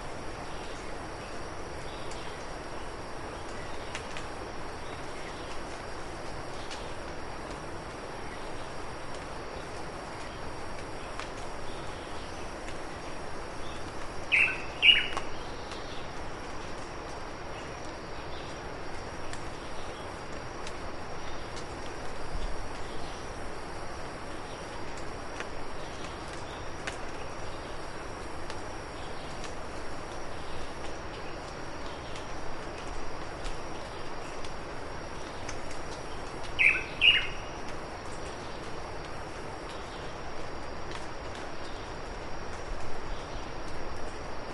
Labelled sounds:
Blue Manakin (Chiroxiphia caudata)
- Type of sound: song